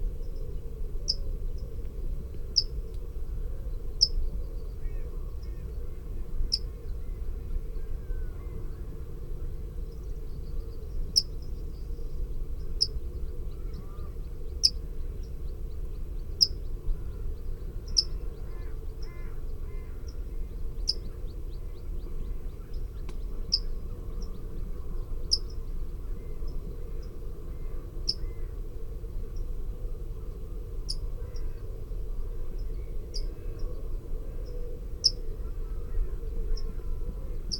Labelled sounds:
Corn Bunting (Emberiza calandra)
- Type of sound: call